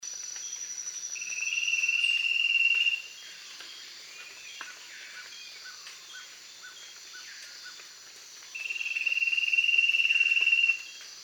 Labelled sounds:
Trilling Gnatwren (Ramphocaenus melanurus)
- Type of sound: song
- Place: 10km southeast of Borba, AM, Brazil
- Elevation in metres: 40
- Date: 2004-08-16 06:34